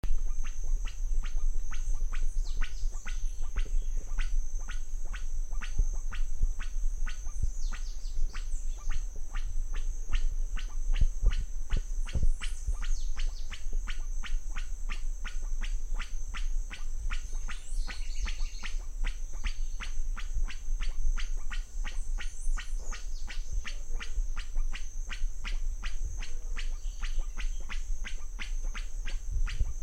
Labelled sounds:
Black Curassow (Crax alector)
- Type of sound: song
- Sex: male
- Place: Presidente Figueiredo, Amazonas, Brazil
- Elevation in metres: 40
- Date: 2010-09-30 12:00